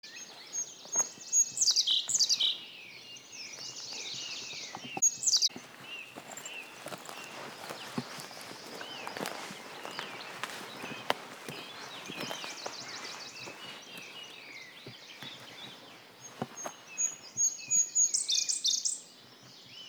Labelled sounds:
Indian Blue Robin (Larvivora brunnea)
- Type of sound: song
- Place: Lama Monastery, nr Wolong, Sichuan, China
- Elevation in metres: 2200
- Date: 2020-05-04 08:00